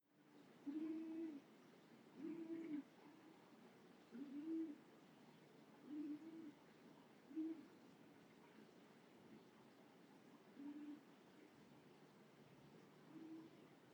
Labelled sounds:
Long-eared Owl (Asio otus)
- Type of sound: song
- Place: Great Britain (near Meerbrook), Staffordshire, England, United Kingdom
- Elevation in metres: 200
- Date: 2019-03-20 11:30
- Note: captured on NFC mic. V distant but sounds like long-eared owl?